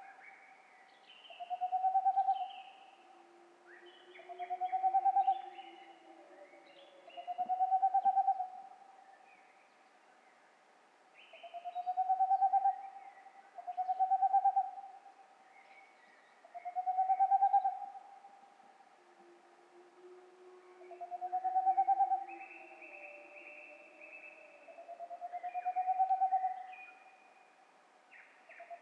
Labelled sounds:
Boreal Owl (Aegolius funereus)
- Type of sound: song